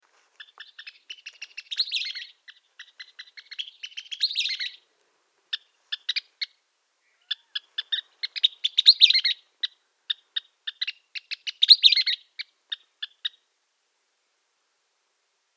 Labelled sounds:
Western Kingbird (Tyrannus verticalis)
- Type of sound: dawn song
- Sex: male
- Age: adult
- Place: Carlisle Canyon, Grant County, New Mexico, United States
- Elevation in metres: 1400
- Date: 2019-06-01 05:16
- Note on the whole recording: not seen; from small isolated tree in desert scrub near riparian nesting area; different from the one in XC628580